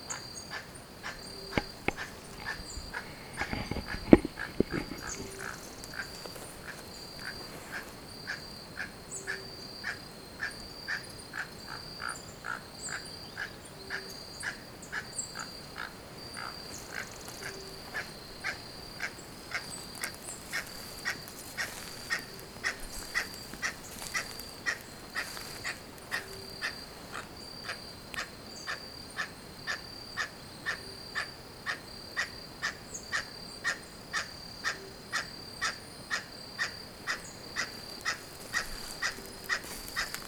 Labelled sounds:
Crimson-rumped Toucanet (Aulacorhynchus haematopygus)
- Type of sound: call